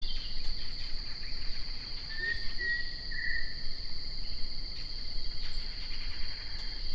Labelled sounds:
Pheasant Cuckoo (Dromococcyx phasianellus)
- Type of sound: song
- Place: Cañon del Sumidero, Chiapas, Mexico
- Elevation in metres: 1200
- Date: 2013-05-25 8:00